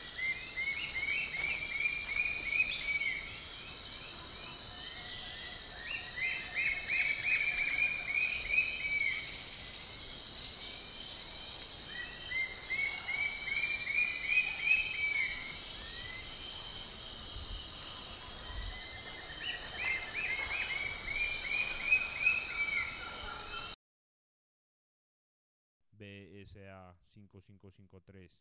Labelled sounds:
White-flanked Antwren (Myrmotherula axillaris)